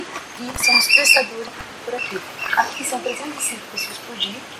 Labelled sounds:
Sibilant Sirystes (Sirystes sibilator)
- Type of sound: song
- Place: Bonito, Mato Grosso do Sul State, Brazil
- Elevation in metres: 500
- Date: 2019-03-02 10:31